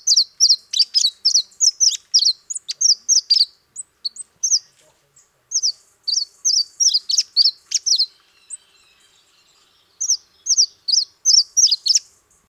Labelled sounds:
Glossy Flowerpiercer (Diglossa lafresnayii)
- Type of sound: song